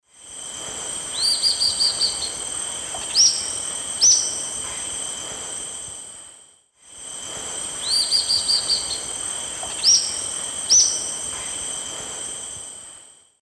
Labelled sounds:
Olive-faced Flatbill (Tolmomyias viridiceps)
- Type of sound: call
- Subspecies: viridiceps
- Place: Orellana: 'Tiputini Biodiversity Station', Ecuador
- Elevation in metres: 250